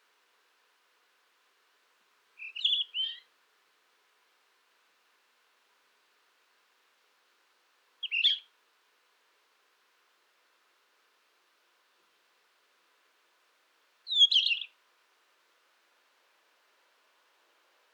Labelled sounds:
Yellow-rumped Flycatcher (Ficedula zanthopygia)
- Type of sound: song